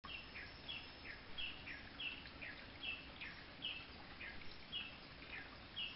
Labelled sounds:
Yellow-tailed Oriole (Icterus mesomelas)
- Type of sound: song
- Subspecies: taczanowskii
- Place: Loja, Ecuador
- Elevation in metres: 480
- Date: 2014-04-17 07:00